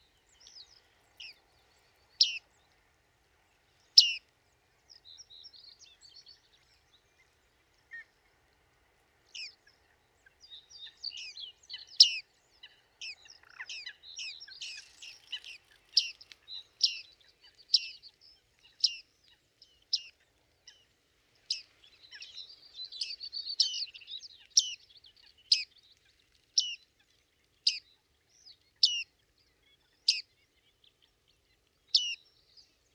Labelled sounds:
Bearded Reedling (Panurus biarmicus)
- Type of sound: call, flight call
- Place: Arrondissement d'Arles (near Arles), Bouches-du-Rhone, Provence-Alpes-Côte d'Azur, France
- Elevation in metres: 0
- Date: 2023-04-10 08:30